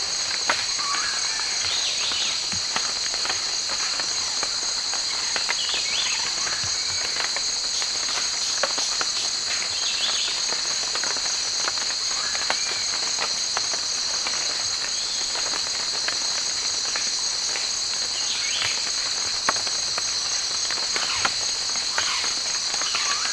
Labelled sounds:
Scaly-breasted Woodpecker (Celeus grammicus)
- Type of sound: song